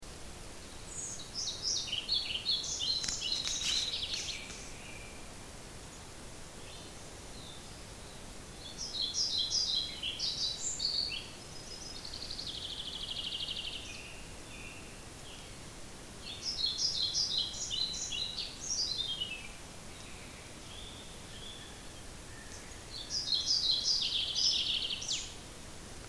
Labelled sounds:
European Pied Flycatcher (Ficedula hypoleuca)
- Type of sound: song
- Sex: male
- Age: adult
- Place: Gmina Murowana Goślina (near Stęszewko), Poznański, Greater Poland Voivodeship, Poland
- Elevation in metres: 110
- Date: 2022-05-19 18:00